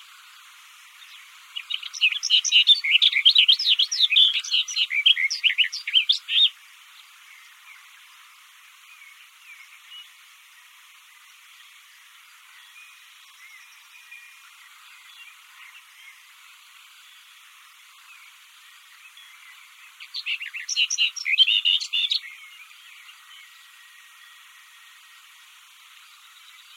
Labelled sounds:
Barred Warbler (Curruca nisoria)
- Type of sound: song